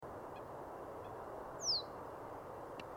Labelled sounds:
Common Reed Bunting (Emberiza schoeniclus)
- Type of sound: call
- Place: London Borough of Havering (near Rainham), Greater London, England, United Kingdom
- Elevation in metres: 10
- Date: 2014-03-12 17:30